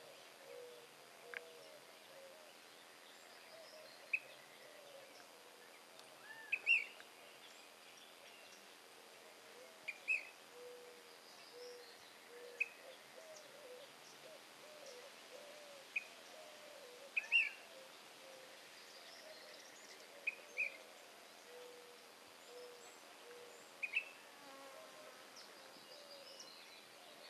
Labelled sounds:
Ash-throated Flycatcher (Myiarchus cinerascens)
- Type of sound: call